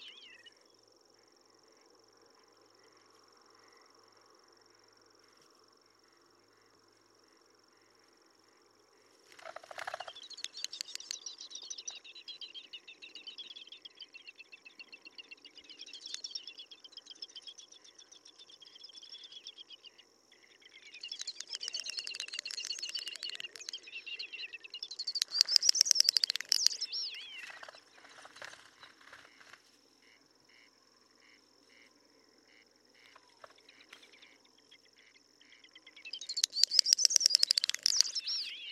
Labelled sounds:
Great Snipe (Gallinago media)